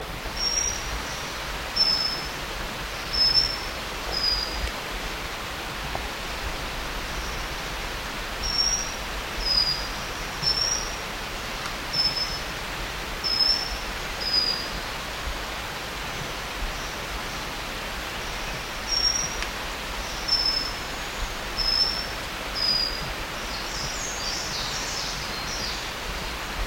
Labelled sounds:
Pygmy Cupwing (Pnoepyga pusilla)
- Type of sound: song
- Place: Timor Barat, Gunung Mutis, Indonesia
- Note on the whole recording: Previously published on AVoCet as AV5508. Certainty: 100%. ID determined by: not specifically indicated; recordist normally sees birds recorded and indicates if any question. GPS: GoogleEarth. there's one of the 4-note calls on this cut, also an abridged 2-note version which is much rarer, the 4-note call seems to be commonest, sometimes 3, sometimes 5 notes, but most often you seem to hear 4 notes Recorded April 23-24, 1999